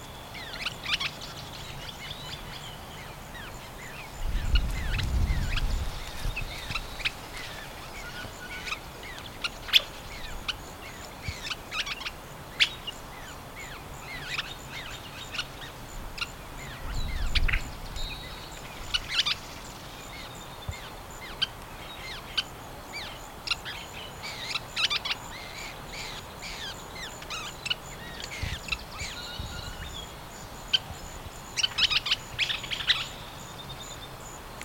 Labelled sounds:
Western Kingbird (Tyrannus verticalis)